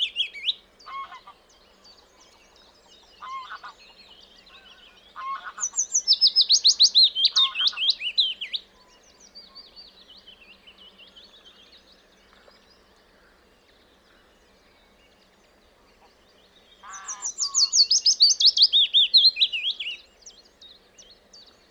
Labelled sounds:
Willow Warbler (Phylloscopus trochilus)
- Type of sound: song